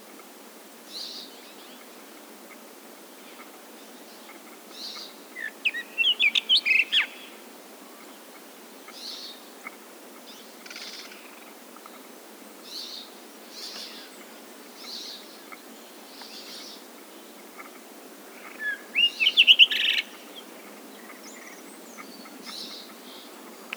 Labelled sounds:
Common Rock Thrush (Monticola saxatilis)
- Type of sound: song